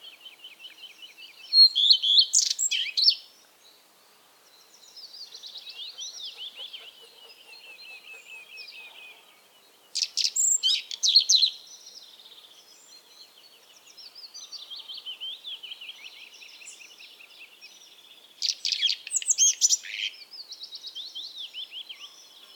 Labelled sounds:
Common Redstart (Phoenicurus phoenicurus)
- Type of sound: song
- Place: Kalmthout, Antwerpen, Vlaanderen, Belgium
- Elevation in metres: 20
- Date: 2020-04-07 00:00